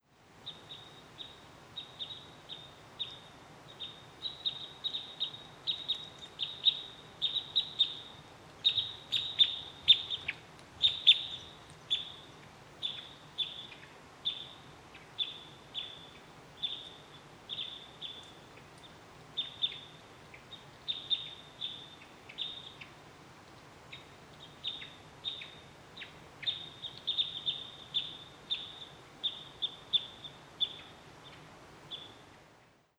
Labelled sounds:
Parrot Crossbill (Loxia pytyopsittacus)
- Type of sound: flight call
- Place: Stor-Bränntjärnmyran, Vindeln Municipality, Västerbottens län, Sweden
- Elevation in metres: 220
- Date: 2021-09-28 12:00